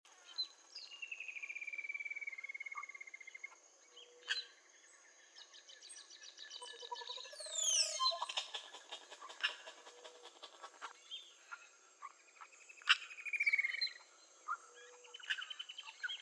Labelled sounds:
Straight-billed Woodcreeper (Dendroplex picus)
- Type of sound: song
- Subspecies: peruvianus
- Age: adult
- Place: RN Chuchini, Beni Department, Bolivia
- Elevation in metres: 150
- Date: 2021-11-10 06:22
- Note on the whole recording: not seen; I think the faint woodcreeper after 0:04 and faintly thereafter is Buff-throated, the foreground bird D. picus; interval shortened at 0:24, single songs at 0:25 and 1:44; interval shortened at 1:49